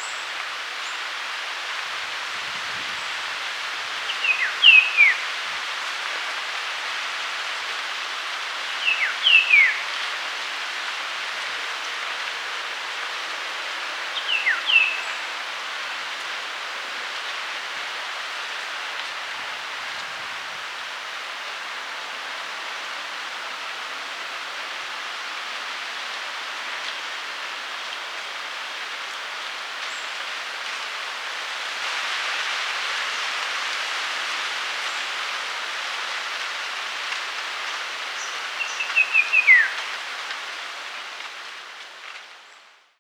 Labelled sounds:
Common Iora (Aegithina tiphia)
- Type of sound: song